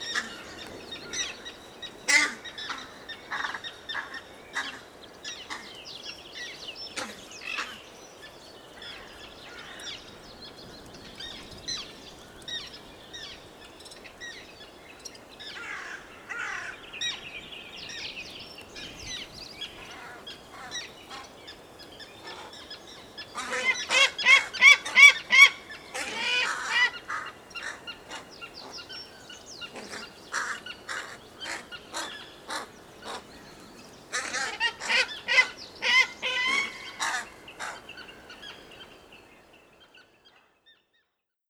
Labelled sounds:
White-tailed Eagle (Haliaeetus albicilla)
- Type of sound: call